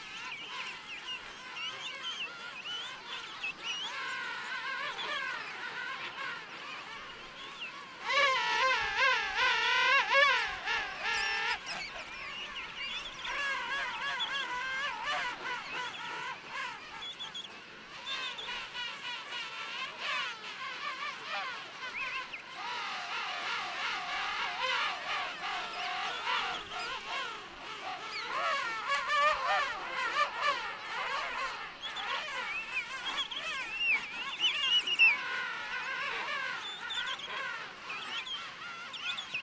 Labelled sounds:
King Penguin (Aptenodytes patagonicus)
- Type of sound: song